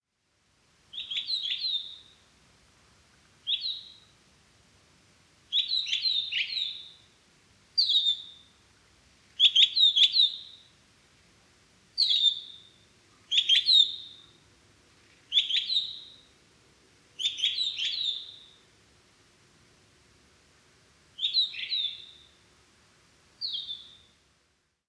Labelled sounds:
Pine Grosbeak (Pinicola enucleator)
- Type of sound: call
- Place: Bådahällan, Umeå Municipality, Västerbotten County, Sweden
- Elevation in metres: 0
- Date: 2023-01-31 08:00